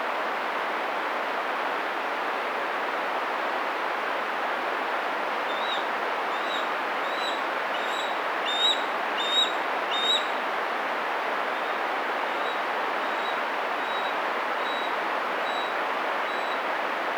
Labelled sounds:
Harris's Hawk (Parabuteo unicinctus)